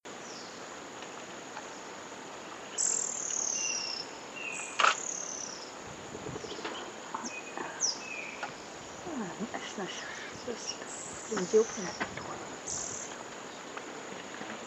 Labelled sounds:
Slate-throated Gnatcatcher (Polioptila schistaceigula)
- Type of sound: song
- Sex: female, male
- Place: Rio Silanche, Pedro Vicente Maldonado, Pichincha, Ecuador
- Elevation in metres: 400
- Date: 2013-06-28 07:30
- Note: From the tower in a remnant patch of forest. This pair was building a nest 10 m from the tower and sang occasionally